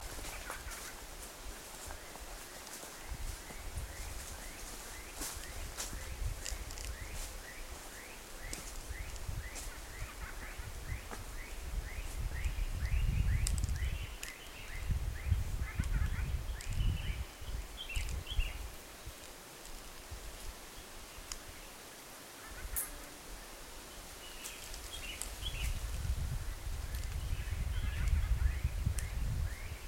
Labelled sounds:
Simple Greenbul (Chlorocichla simplex)
- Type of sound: call
- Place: Shai Hills Reserve, Ghana
- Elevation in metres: 80
- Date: 2017-11-23 09:41